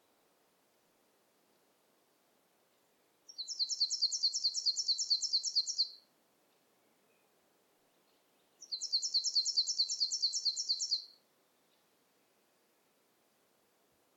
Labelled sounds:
Coal Tit (Periparus ater)
- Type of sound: song
- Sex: male
- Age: adult
- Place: Gmina Rytro (near Szczawnica), Nowy Targ County, Lesser Poland Voivodeship, Poland
- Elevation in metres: 900
- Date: 2022-06-05 13:00